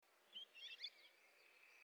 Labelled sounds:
Pacific Golden Plover (Pluvialis fulva)
- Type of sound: call
- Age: adult
- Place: 碧海金沙, Fengxian, Shanghai, Shanghai, China
- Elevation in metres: 0
- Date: 2018-05-06 14:14